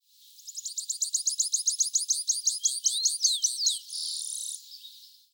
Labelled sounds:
Grassland Yellow Finch (Sicalis luteola)
- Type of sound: song
- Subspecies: luteiventris
- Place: Quebrada Carmelo Soria -- Canal El Carmen, Santiago, Región Metropolitana, Chile
- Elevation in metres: 600
- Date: 2017-10-21 08:30
- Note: Male doing displays meanwhile flew down to a perch